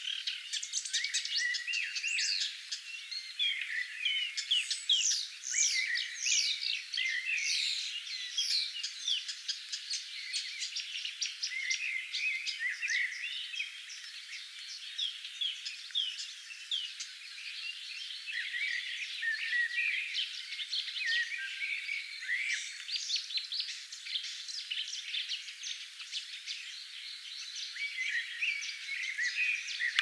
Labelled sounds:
Marsh Warbler (Acrocephalus palustris)
- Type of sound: song